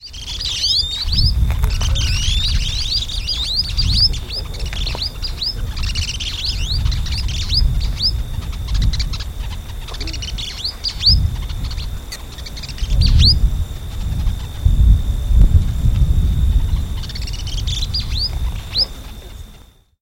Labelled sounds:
Brown Jacamar (Brachygalba lugubris)
- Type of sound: song
- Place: La Gran Sabana, Bolívar, Venezuela
- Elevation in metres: 1200
- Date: 2015-02-10 00:00